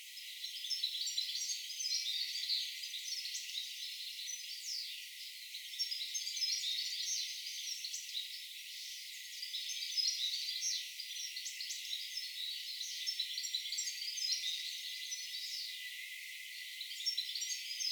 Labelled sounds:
European Goldfinch (Carduelis carduelis)
- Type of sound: song